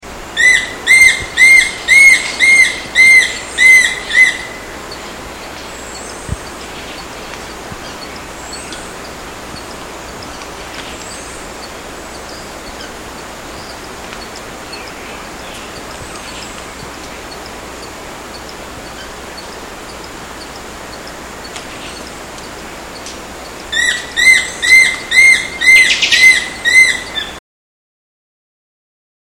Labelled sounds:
Yellow-browed Woodpecker (Piculus aurulentus)
- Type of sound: song
- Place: Reserva Ecológica de Guapiaçu, RJ, Brazil
- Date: 2006-08-08 14:06